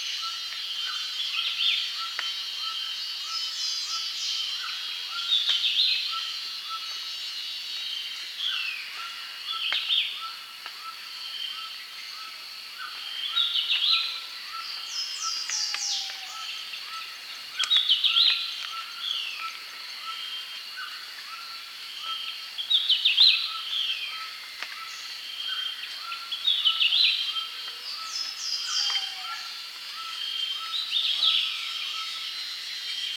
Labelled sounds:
Dusky-capped Greenlet (Pachysylvia hypoxantha)
- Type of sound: song